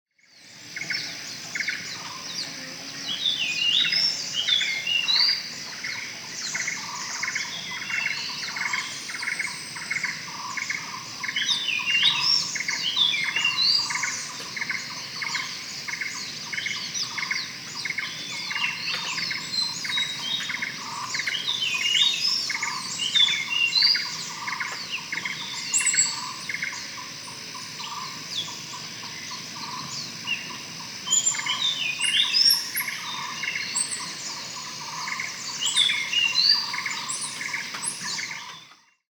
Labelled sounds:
Mountain Fulvetta (Alcippe peracensis)
- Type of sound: song
- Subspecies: peracensis
- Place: Fraser's Hill, Pahang, Malaysia
- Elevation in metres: 1200
- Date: 2019-09-15 09:30